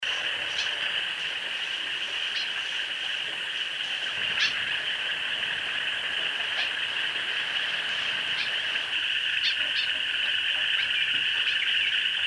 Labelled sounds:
Crimson-fronted Cardinal (Paroaria baeri)
- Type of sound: call
- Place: Ilha do Bode, Rio Araguaia, Couto de Magalhães, Tocantins, Brazil
- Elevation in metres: 150
- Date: 2004-02-01 17:30